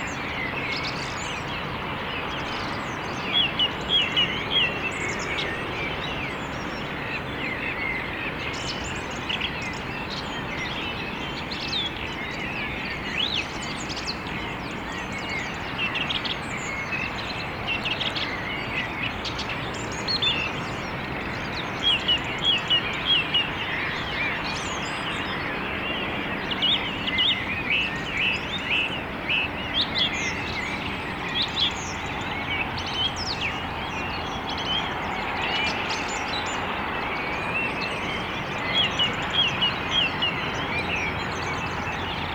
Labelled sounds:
Song Thrush (Turdus philomelos)